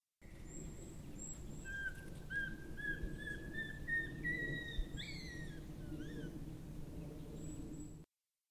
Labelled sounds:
Eurasian Pygmy Owl (Glaucidium passerinum)
- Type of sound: song
- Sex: male
- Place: Zollernalbkreis (near Haigerloch), Tübingen, Baden-Württemberg, Germany
- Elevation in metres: 550
- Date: 2015-10-13 07:00